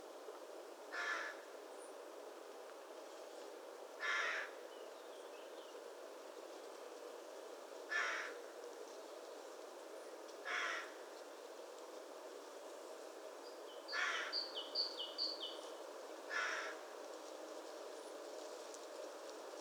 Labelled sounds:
Carrion Crow (Corvus corone)
- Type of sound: call, song
- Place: Caderousse, Vaucluse, Provence-Alpes-Côte d'Azur, France
- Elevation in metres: 30
- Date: 2020-04-06 11:00